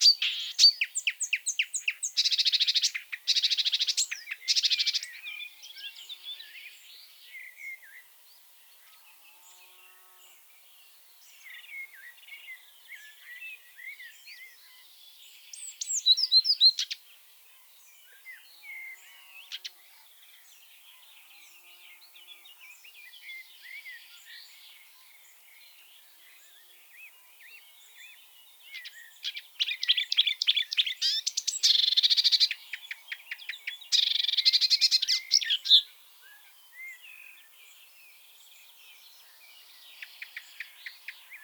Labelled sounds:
Marsh Warbler (Acrocephalus palustris)
- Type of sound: song